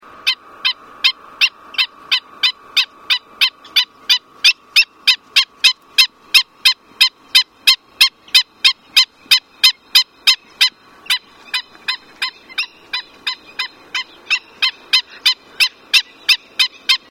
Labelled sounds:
Black-winged Stilt (Himantopus himantopus)
- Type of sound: alarm call, flight call
- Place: Llacunes de Montral, Spain
- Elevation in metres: 240
- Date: 2016-07-17 07:53
- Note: Adult